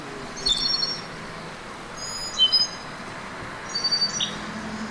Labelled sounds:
Andean Solitaire (Myadestes ralloides)
- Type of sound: song
- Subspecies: ralloides
- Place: Abra Patricia, San Martin, Peru
- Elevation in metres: 1800
- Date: 2014-05-17 07:30